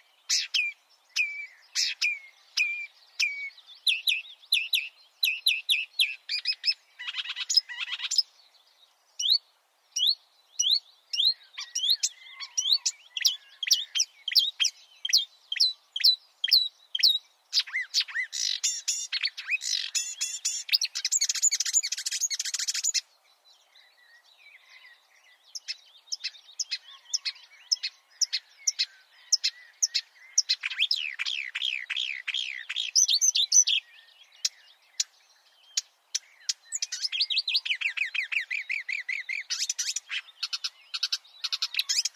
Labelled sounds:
Marsh Warbler (Acrocephalus palustris)
- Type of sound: song